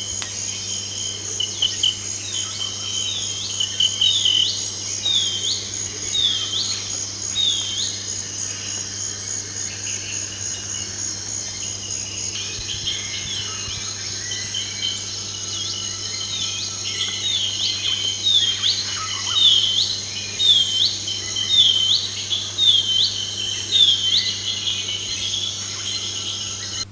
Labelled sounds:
Black-capped Becard (Pachyramphus marginatus)
- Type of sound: song